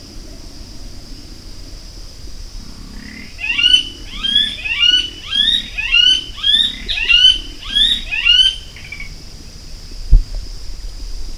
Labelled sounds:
Blackish Rail (Pardirallus nigricans)
- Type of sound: song
- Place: Bonfinópolis, Goiás, Brazil
- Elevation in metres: 900
- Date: 2019-03-30 08:00